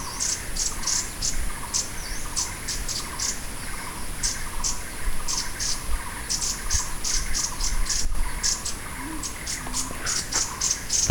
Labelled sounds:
Yellow-bellied Warbler (Abroscopus superciliaris)
- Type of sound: call
- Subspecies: superciliaris
- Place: Kaeng Krachan National Park, Panoenthung Campsite, Km 30, Phetchaburi, Thailand
- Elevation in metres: 950
- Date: 2017-01-31 18:30